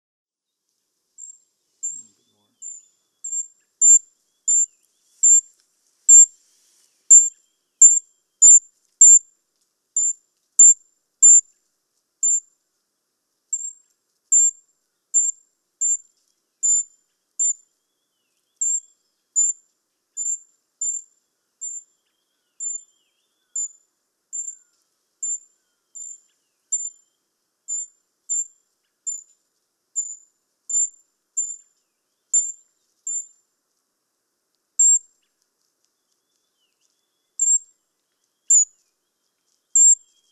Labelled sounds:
Bar-tailed Treecreeper (Certhia himalayana)
- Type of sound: call
- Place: Chopta, Kedarnath NP, Uttarakhand, India
- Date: 2019-04-18 14:30